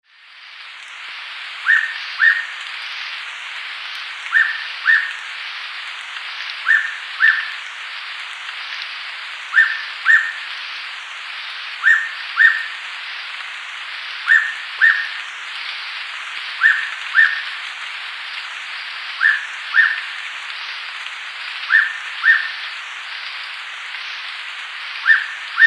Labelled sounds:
Hooded Pitta (Pitta sordida)
- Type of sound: song
- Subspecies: cucullata
- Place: Roi chan pan wang, Thailand
- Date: 2003-07-28